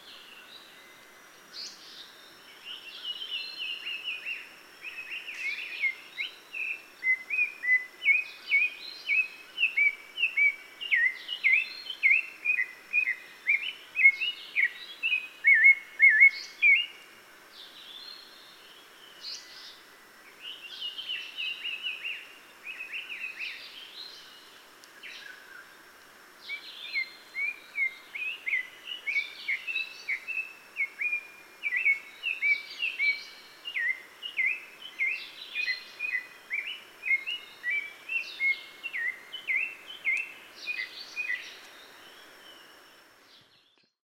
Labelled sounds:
African Thrush (Turdus pelios)
- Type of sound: song